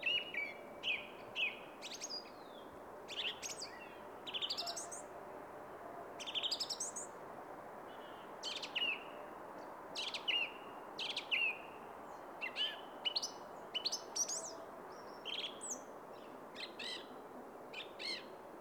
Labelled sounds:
Song Thrush (Turdus philomelos)
- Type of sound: song